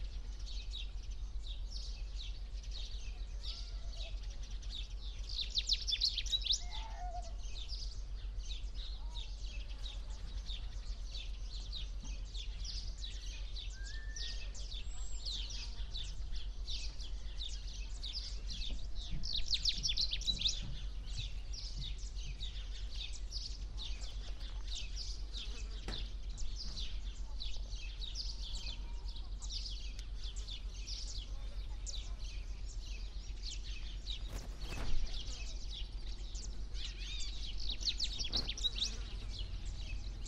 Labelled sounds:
House Bunting (Emberiza sahari)
- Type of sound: song